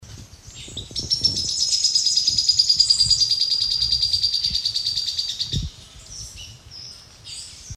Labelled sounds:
Buff-fronted Foliage-gleaner (Dendroma rufa)
- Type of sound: song
- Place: Pichincha: Reserva Sacha Guatusa, Ecuador
- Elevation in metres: 940
- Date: 2021-04-25 08:35